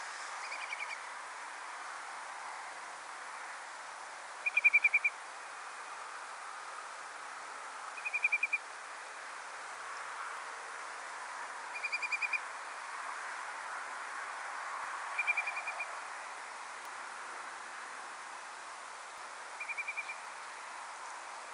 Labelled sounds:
Eurasian Whimbrel (Numenius phaeopus)
- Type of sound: flight call
- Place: Hochfläche östlich Hochdorf an der Enz bei Ludwigsburg, Baden-Württemberg, Germany
- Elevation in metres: 340
- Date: 2014-08-28 08:00
- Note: Resting bird flying arround